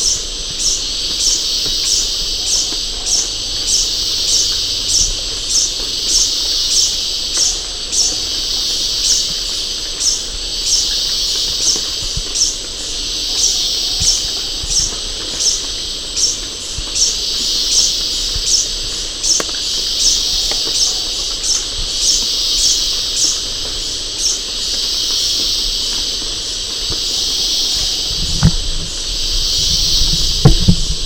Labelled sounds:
Long-billed Hermit (Phaethornis longirostris)
- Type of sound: song